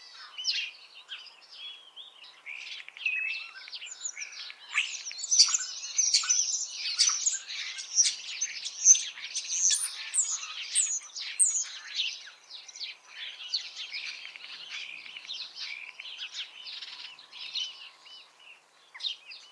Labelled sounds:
Common Starling (Sturnus vulgaris)